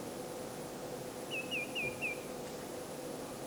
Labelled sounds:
Common Greenshank (Tringa nebularia)
- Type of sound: flight call, nocturnal flight call
- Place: Wijk bij Duurstede, Utrecht, Netherlands
- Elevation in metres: 4
- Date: 2020-08-15 02:12